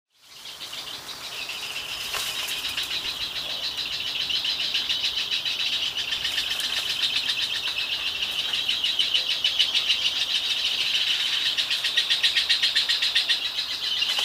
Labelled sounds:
Yellow-crowned Night Heron (Nyctanassa violacea)
- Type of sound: begging call
- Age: juvenile
- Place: Imperial Beach Sports Park, San Diego County, California, United States
- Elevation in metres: 10
- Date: 2019-06-16 07:45
- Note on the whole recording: several juveniles called from several nests